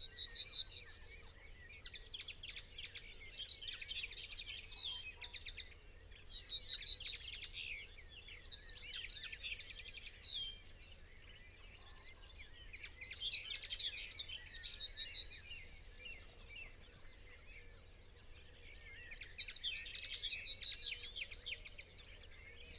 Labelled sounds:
Yellowhammer (Emberiza citrinella)
- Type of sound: song